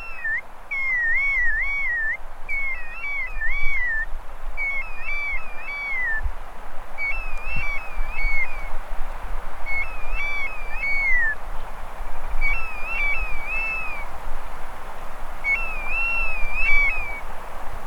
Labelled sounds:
Bristle-thighed Curlew (Numenius tahitiensis)
- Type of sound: call
- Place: Allen Creek, United States
- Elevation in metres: 300
- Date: 2011-05-21 22:41
- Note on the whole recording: Male bird whining persistently as a part of nest scrape courtship display. Female nearby